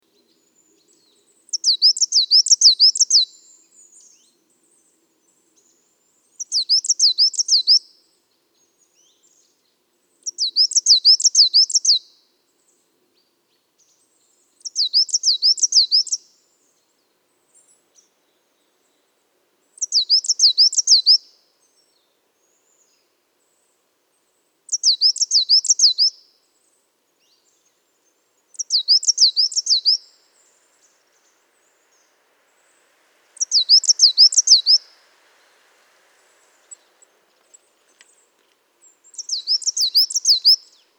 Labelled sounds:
Coal Tit (Periparus ater)
- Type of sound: song
- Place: Elsenborn, Bütgenbach, Liège, Belgium
- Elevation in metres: 600
- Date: 2015-03-21